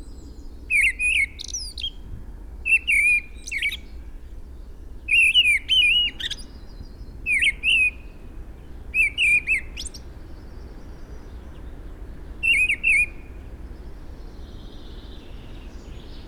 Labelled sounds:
Mistle Thrush (Turdus viscivorus)
- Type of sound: song